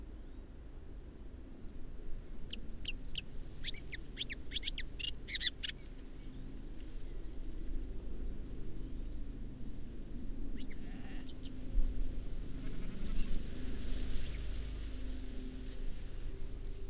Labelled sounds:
Eurasian Reed Warbler (Acrocephalus scirpaceus)
- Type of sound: song
- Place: Sedgemoor, Somerset, England, United Kingdom
- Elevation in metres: 0
- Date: 2017-05-12 13:19